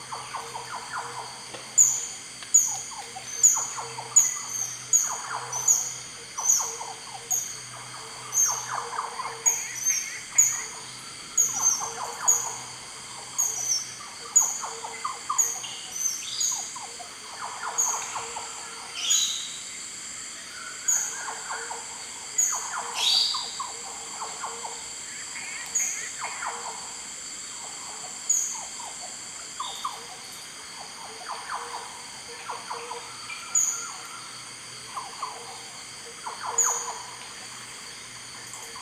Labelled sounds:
Azure Kingfisher (Ceyx azureus)
- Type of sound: call
- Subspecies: azureus
- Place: Daintree, Queensland, Australia
- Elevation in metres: 20
- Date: 2013-11-07 17:30